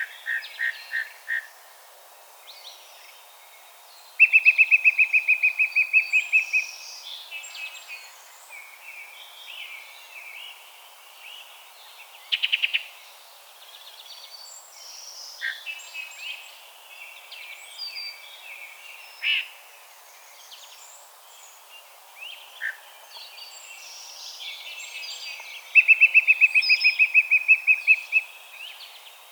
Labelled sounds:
Yellow-breasted Chat (Icteria virens)
- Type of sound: song